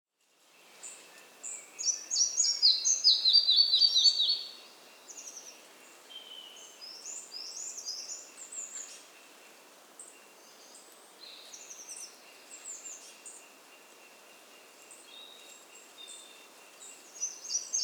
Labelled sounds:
Red-breasted Flycatcher (Ficedula parva)
- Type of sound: song
- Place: Makarud, Mazandaran Province, Iran
- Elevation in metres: 1400
- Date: 2022-04-20 11:40